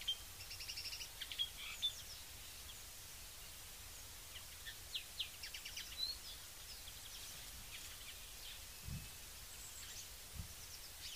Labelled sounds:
Common Linnet (Linaria cannabina)